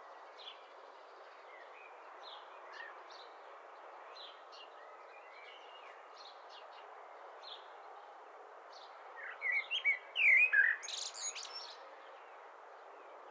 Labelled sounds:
Common Blackbird (Turdus merula)
- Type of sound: song